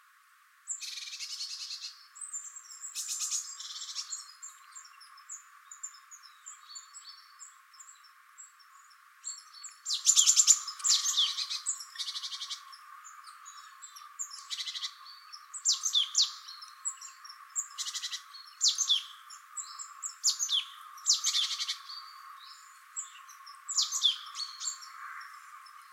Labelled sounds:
Marsh Tit (Poecile palustris)
- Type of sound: call
- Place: Bobingen / Schwettinger -in Bayern, Germany
- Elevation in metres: 516
- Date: 2018-09-28